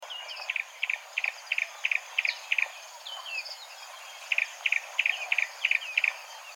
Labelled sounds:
Yellow-breasted Apalis (Apalis flavida)
- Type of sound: song
- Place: Gwassi Hills (western foothills), Nyanza, Kenya
- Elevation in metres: 1100
- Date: 2016-10-28 08:20